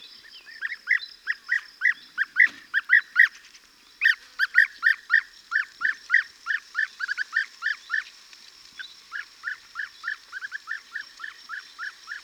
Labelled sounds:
European Bee-eater (Merops apiaster)
- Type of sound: flight call
- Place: Somontano de Barbastro (near Radiquero), Huesca, Aragon, Spain
- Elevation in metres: 750
- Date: 2022-05-20 11:00